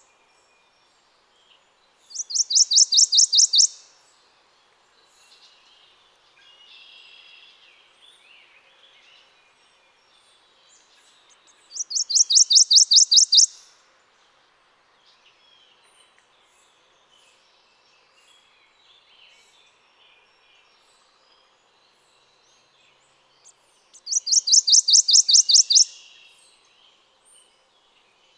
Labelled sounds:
Prothonotary Warbler (Protonotaria citrea)